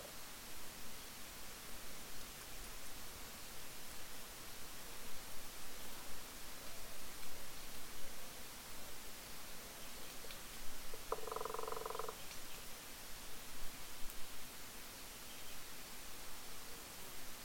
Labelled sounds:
Pale-crested Woodpecker (Celeus lugubris)
- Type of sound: call